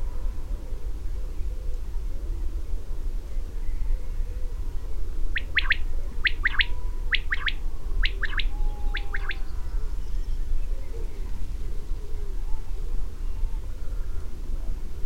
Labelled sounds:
Common Quail (Coturnix coturnix)
- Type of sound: call